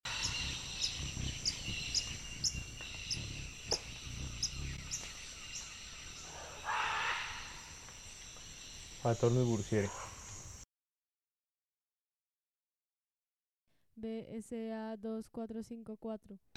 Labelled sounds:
Straight-billed Hermit (Phaethornis bourcieri)
- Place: PNN Chiribiquete, cuñaré, Colombia
- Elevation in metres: 350
- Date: 2000-11-01